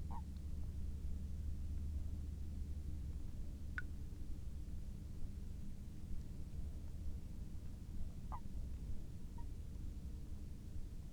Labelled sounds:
Common Toad (Bufo bufo)
- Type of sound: advertisement call